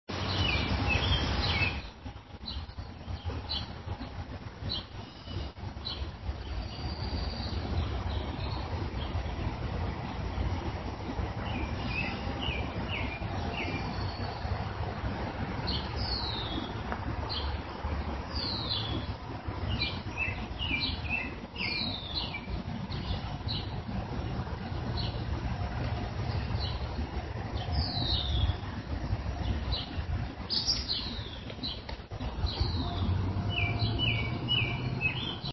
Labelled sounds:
Acadian Flycatcher (Empidonax virescens)
- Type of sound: call
- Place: Boston, Suffolk County, Massachusetts, United States
- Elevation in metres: 10
- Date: 2015-05-27 09:10
- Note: Alder or Willow flycatcher @ 30secs into recording?